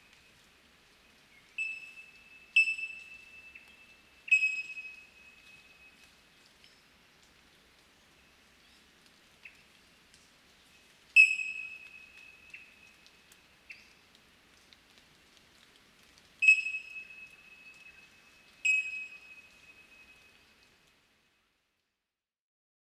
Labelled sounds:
Bell Miner (Manorina melanophrys)
- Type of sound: call